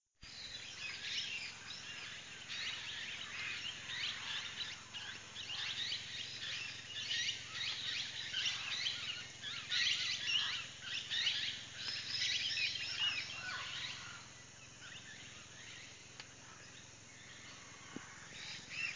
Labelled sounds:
Orange-cheeked Parrot (Pyrilia barrabandi)
- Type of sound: flight call
- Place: Collpa Colorado, Tambopata Research Center, Madre de Dios, Peru
- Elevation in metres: 212
- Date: 2018-04-11 07:00
- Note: Group of 5-10 birds flying around clay lick